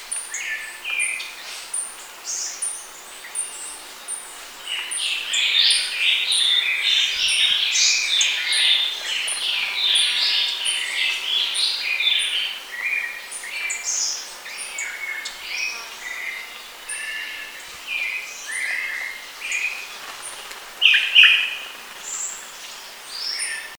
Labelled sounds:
Aztec Thrush (Ridgwayia pinicola)
- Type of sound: call